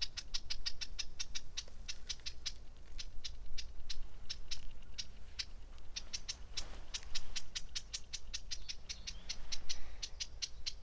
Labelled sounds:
Brown Bush Warbler (Locustella luteoventris)